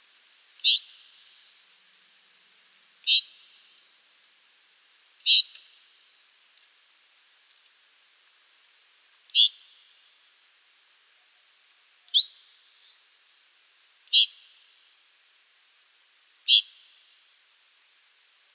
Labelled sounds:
Hooded Oriole (Icterus cucullatus)
- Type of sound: call